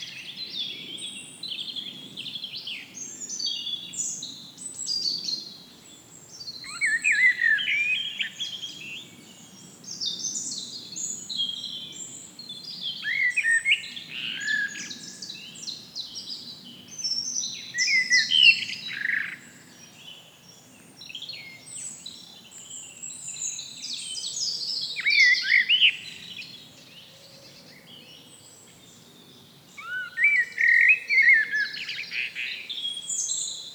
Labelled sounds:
Common Blackbird (Turdus merula)
- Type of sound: song